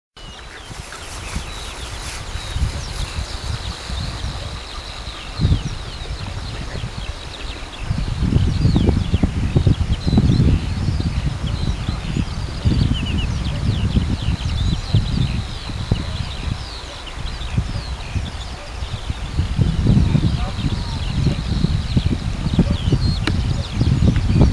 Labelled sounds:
Eurasian Skylark (Alauda arvensis)
- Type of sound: song
- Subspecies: arvensis
- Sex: male
- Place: Toky, Pidvolochys'kyi district, Ternopil's'ka oblast, Ukraine
- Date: 2016-04-14 18:50